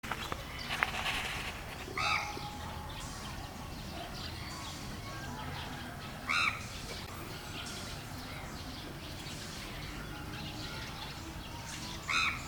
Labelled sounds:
House Crow (Corvus splendens)
- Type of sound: call
- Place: Tatkon, Yamethin, Naypyidaw Union Territory, Myanmar
- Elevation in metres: 440
- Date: 2015-10-29 08:30